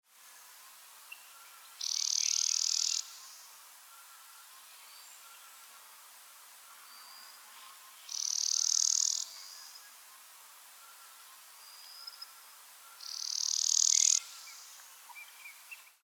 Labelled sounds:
Winding Cisticola (Cisticola marginatus)
- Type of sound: call
- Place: Mabamba Bay, Busiro (near Entebbe), Wakiso, Central Region, Uganda
- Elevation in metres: 1100
- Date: 2015-02-22 09:10